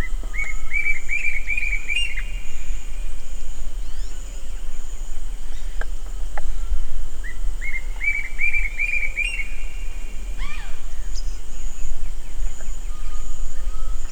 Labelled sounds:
Bright-rumped Attila (Attila spadiceus)
- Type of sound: song